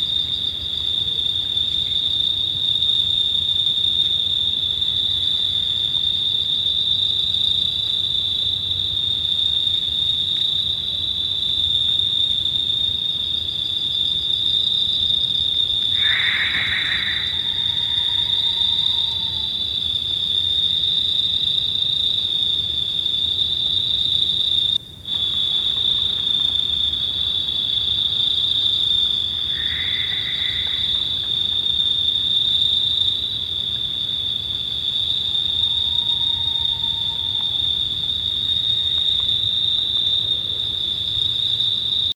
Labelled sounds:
'Santa Marta' Screech-Owl (Megascops sp)
- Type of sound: song